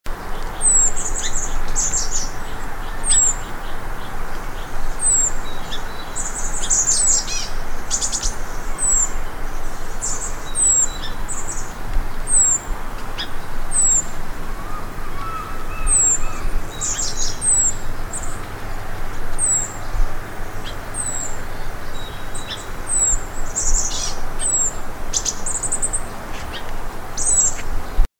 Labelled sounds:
Chestnut-backed Chickadee (Poecile rufescens)
- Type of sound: slightly agitated calls
- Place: Swan Lake, Victoria, Vancouver Island, BC, Canada
- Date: 2012-09-02 07:38
- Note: high alarm calls likely from CEDW. Recorded on a Marantz PMD661 recorder using a Sennheiser ME66 microphone